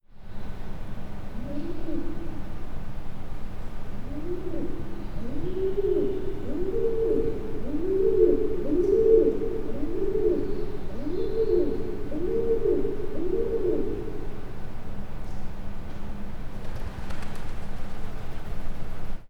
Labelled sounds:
Rock Dove (Columba livia)
- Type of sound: song
- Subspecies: domestica
- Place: Ecublens VD, EPFL Piccard (near Ecublens VD), Bezirk Ouest lausannois, Waadt, Switzerland
- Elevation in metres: 400
- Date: 2021-12-25 10:00